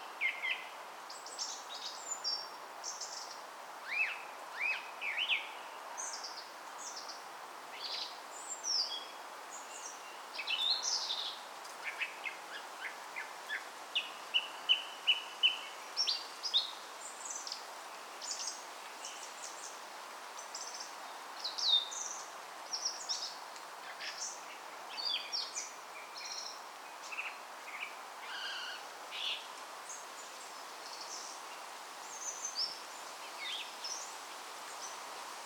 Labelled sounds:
Song Thrush (Turdus philomelos)
- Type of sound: song